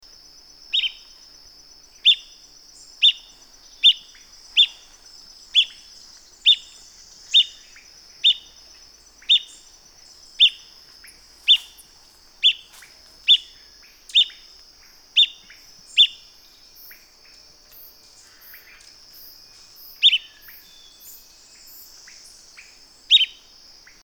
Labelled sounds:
Olive-chested Flycatcher (Myiophobus cryptoxanthus)
- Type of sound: song
- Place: Wildsumaco, 5km NW Guagua Sumaco, Napo, Ecuador
- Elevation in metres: 1300
- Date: 2011-01-25 11:20
- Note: natural vocalization; according to Birds of Peru this is the song of this species